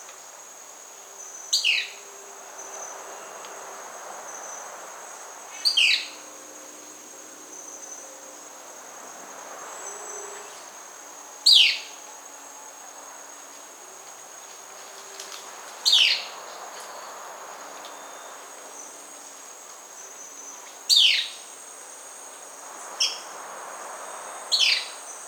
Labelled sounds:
Golden-collared Manakin (Manacus vitellinus)
- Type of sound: call